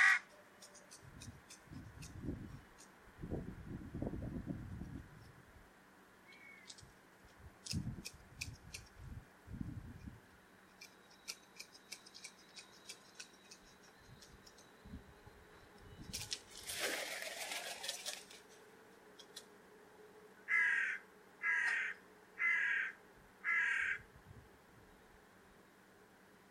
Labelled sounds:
Hooded Crow (Corvus cornix)